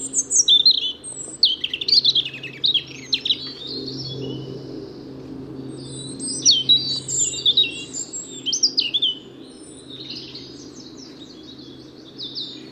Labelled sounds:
European Robin (Erithacus rubecula)
- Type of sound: song